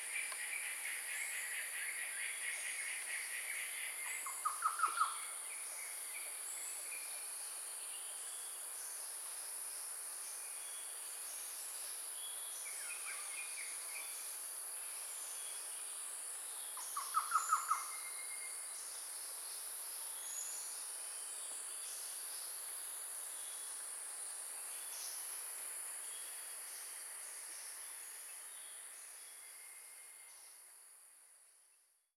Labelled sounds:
Orange-breasted Trogon (Harpactes oreskios)
- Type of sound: song